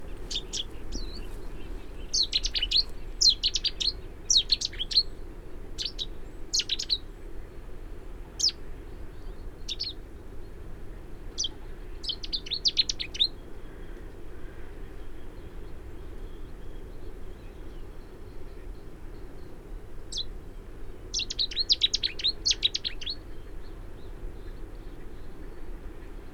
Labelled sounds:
Cetti's Warbler (Cettia cetti)
- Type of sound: song
- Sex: male
- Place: Suffolk Coastal District, Suffolk, England, United Kingdom
- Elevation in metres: 0
- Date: 2012-09-09 07:12
- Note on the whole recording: Cetti's warbler song ... not filtered ... parabolic